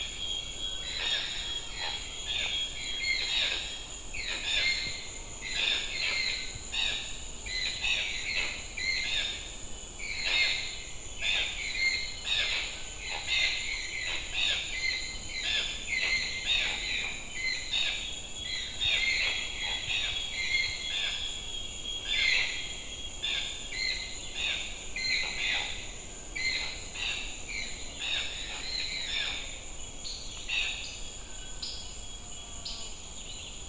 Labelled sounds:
Channel-billed Toucan (Ramphastos vitellinus)